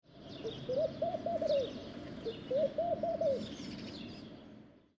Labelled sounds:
Laughing Dove (Spilopelia senegalensis)
- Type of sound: song
- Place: Shiraz, Fars Province, Iran
- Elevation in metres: 1500
- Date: 2017-04-07 06:56